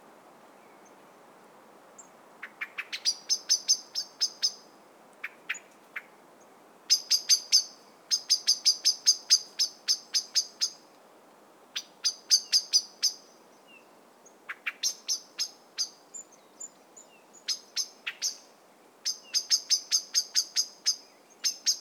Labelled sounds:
Common Blackbird (Turdus merula)